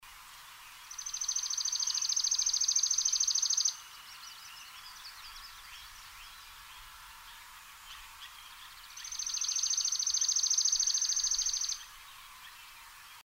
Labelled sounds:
Chipping Sparrow (Spizella passerina)
- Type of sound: song
- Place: Arburetum, Lexington, Fayette County, Kentucky, United States
- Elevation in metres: 320
- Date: 2015-05-05